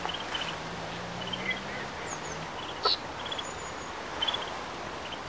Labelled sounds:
Snow Bunting (Plectrophenax nivalis)
- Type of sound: call, flight call
- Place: Marianowo (near Kępy), Stargard County, West Pomeranian Voivodeship, Poland
- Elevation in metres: 40
- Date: 2023-10-28 11:00